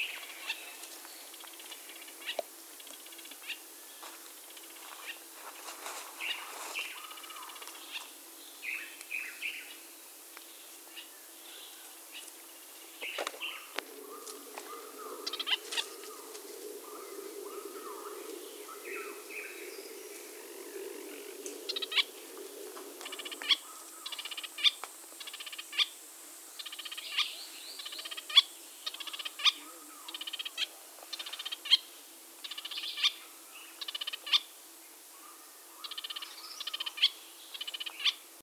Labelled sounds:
Rufous-capped Spinetail (Synallaxis ruficapilla)